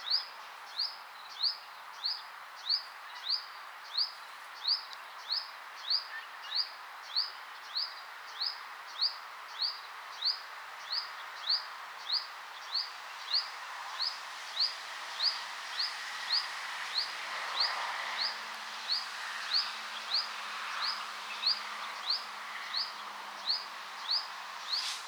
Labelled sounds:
Purple Sunbird (Cinnyris asiaticus)
- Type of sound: call